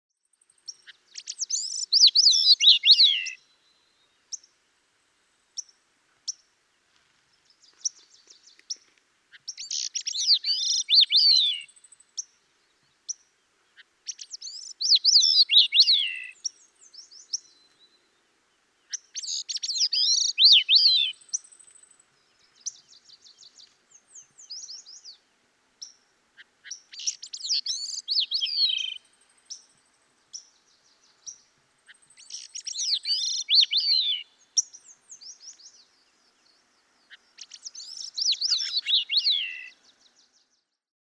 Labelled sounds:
Grey-cheeked Thrush (Catharus minimus)
- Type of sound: song
- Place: Denali Highway, Denali Borough, Alaska, United States
- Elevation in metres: 750
- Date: 2016-06-07 10:30